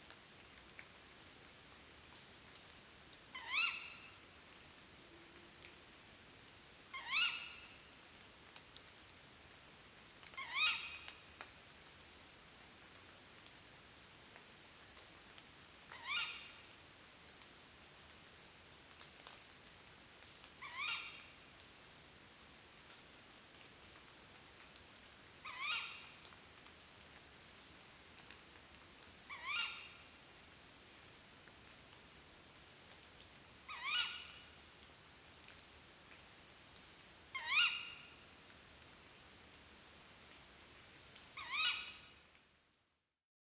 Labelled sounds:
Tawny Owl (Strix aluco)
- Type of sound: call